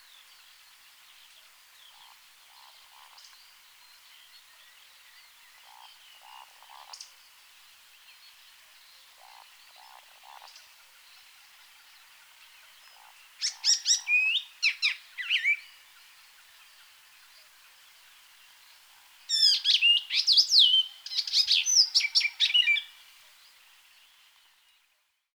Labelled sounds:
Icterine Warbler (Hippolais icterina)
- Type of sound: song